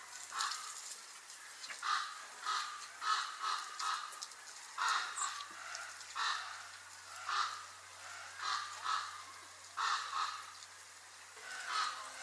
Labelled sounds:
Northern Raven (Corvus corax)
- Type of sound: call
- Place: Zoo (near Heidelberg), Karlsruhe, Baden-Württemberg, Germany
- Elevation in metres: 110
- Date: 2021-11-20 11:02